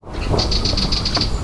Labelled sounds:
Sardinian Warbler (Curruca melanocephala)
- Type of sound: alarm call
- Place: Casale Poggio del Tiglio, Viagrande, Provincia di Catania, Sicilia, Italy
- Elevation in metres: 550
- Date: 2019-07-20 08:08
- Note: Sylvia melanocephala clearly seen in the immediate vicinity, but is that's what's heard here?